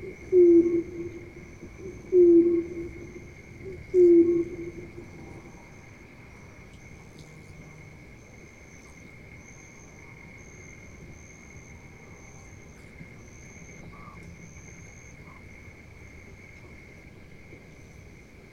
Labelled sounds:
Japanese Night Heron (Gorsachius goisagi)
- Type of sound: song